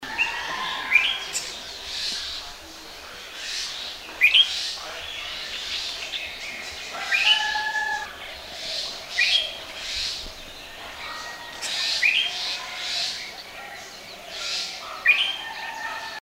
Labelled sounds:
Red-vented Bulbul (Pycnonotus cafer)
- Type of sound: call
- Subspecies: bengalensis
- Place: Wildgrass Lodge, Golaghat, Assam, India
- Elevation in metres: 90
- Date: 2012-11-24 12:30